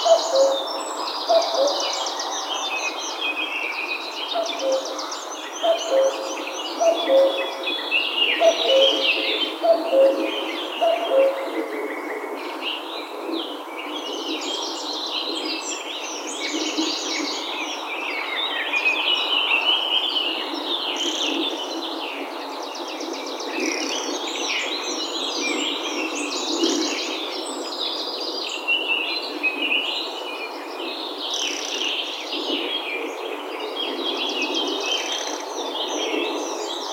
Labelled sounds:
Common Cuckoo (Cuculus canorus)
- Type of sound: song